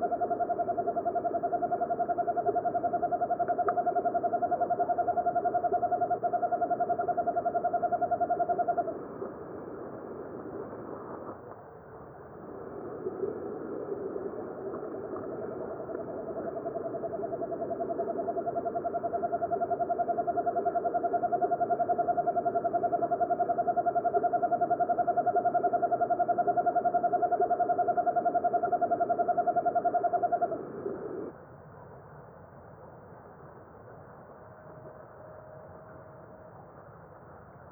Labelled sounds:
Yungas Screech Owl (Megascops hoyi)
- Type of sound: call